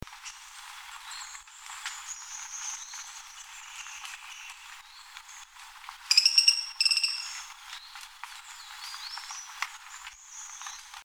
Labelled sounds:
Drab-breasted Bamboo Tyrant (Hemitriccus diops)
- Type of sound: song
- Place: São José dos Campos, São Paulo, Brazil
- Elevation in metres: 700
- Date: 2011-06-26 11:00